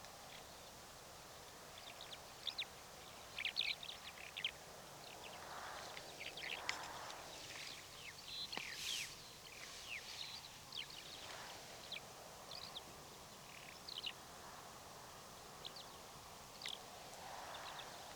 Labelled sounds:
Calandra Lark (Melanocorypha calandra)